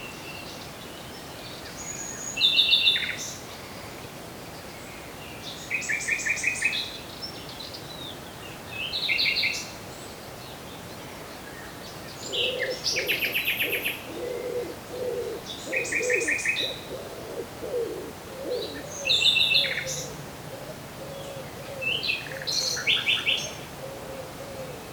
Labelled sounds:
Common Nightingale (Luscinia megarhynchos)
- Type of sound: song